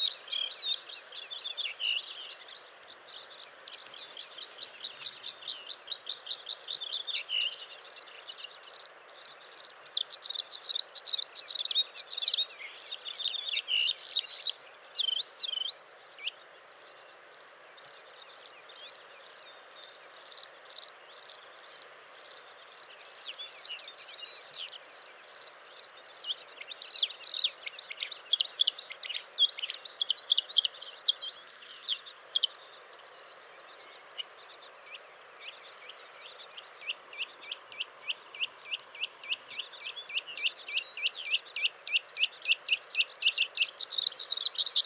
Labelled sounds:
Bluethroat (Luscinia svecica)